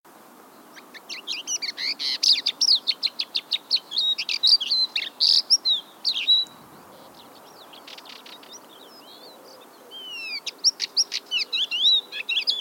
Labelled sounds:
Thekla's Lark (Galerida theklae)
- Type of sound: song
- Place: Son Real (Mallorca), Spain
- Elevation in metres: 10
- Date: 2018-04-06 09:30